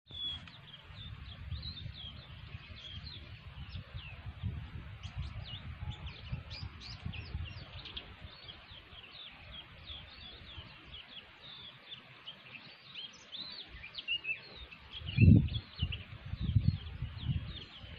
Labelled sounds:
Pale White-eye (Zosterops flavilateralis)
- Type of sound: imitation, song, mimicry/imitation
- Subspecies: flavilateralis
- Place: Loitokitok forest near the outward bound school, Kenya
- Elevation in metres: 1800
- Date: 2020-11-06 15:17